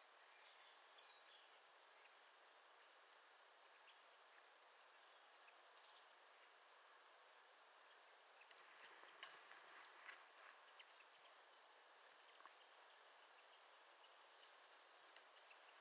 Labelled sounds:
Eared Quetzal (Euptilotis neoxenus)